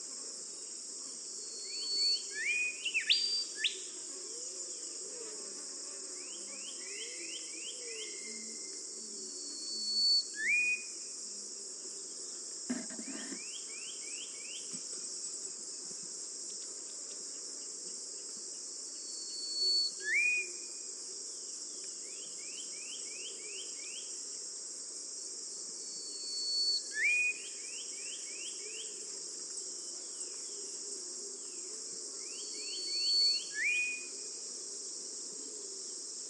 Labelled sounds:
Drab Whistler (Pachycephala griseonota)
- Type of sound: song
- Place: Foli, Halmahera, Indonesia
- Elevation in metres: 120
- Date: 2017-07-08 07:30